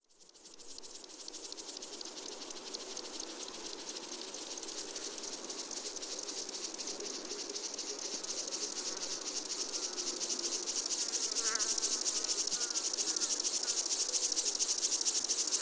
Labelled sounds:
Chorthippus apricarius
- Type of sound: calling song
- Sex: male
- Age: adult
- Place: Ripollès (near El Catllar), Girona, Catalunya, Spain
- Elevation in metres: 1500
- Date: 2017-08-10 12:00